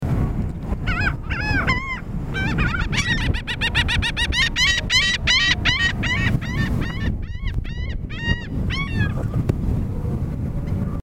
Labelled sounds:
Laughing Gull (Leucophaeus atricilla)
- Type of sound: call, flight call
- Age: adult
- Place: Icapuí, Ceará, Brazil
- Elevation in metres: 0
- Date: 2023-02-21 06:30